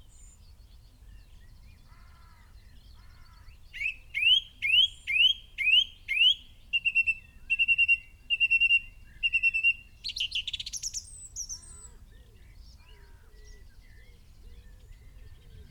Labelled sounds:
Song Thrush (Turdus philomelos)
- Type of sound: song